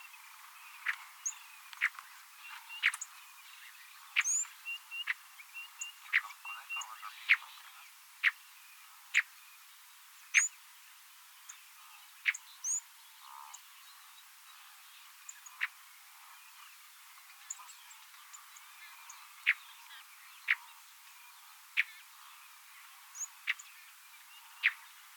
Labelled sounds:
Brown-crowned Tchagra (Tchagra australis)
- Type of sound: call